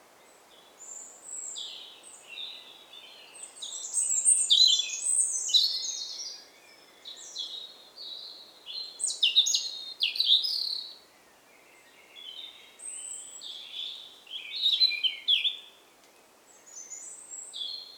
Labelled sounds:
European Robin (Erithacus rubecula)